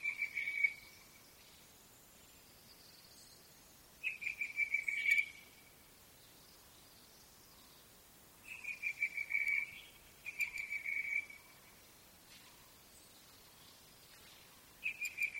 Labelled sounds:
Rusty-breasted Wren-Babbler (Gypsophila rufipectus)